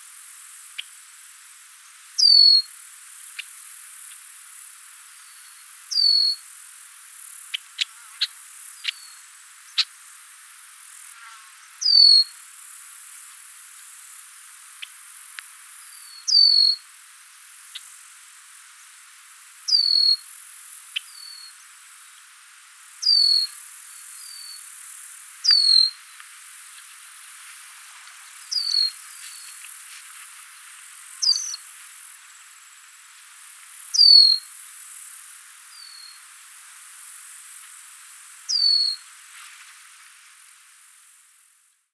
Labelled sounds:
Red-winged Blackbird (Agelaius phoeniceus)
- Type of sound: call